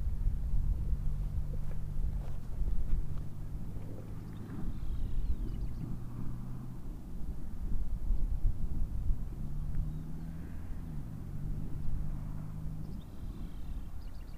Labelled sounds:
Puna Pipit (Anthus brevirostris)
- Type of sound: song